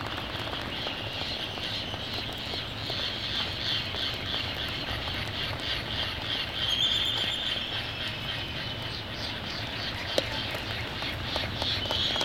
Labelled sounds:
Laysan Albatross (Phoebastria immutabilis)